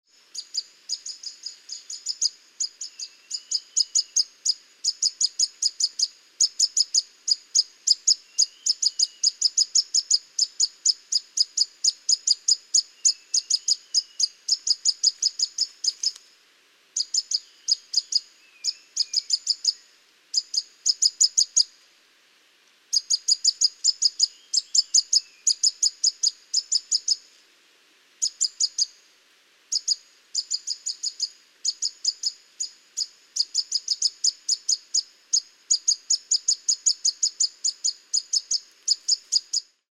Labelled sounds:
Green-tailed Sunbird (Aethopyga nipalensis)
- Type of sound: call
- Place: Eagle Nest, Lama camp area, Arrunachal Pradesh, India
- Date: 2018-03-30 15:00